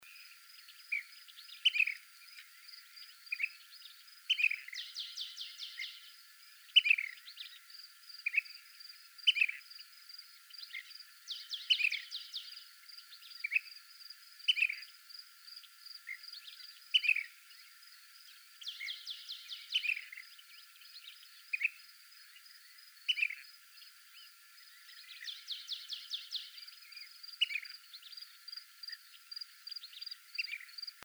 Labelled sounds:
Ash-throated Flycatcher (Myiarchus cinerascens)
- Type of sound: call, dawn song, song
- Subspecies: cinerascens
- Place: Portal, Arizona, United States
- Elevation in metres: 1400
- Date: 2011-06-24 04:50
- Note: 2nd recording of this individual this morning